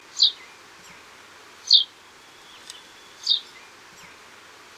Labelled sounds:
Common Chaffinch (Fringilla coelebs)
- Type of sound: call
- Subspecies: coelebs
- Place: Kassinsaari, Putkilahti, Jyväskylä, Finland
- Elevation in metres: 80
- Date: 2011-03-31 07:00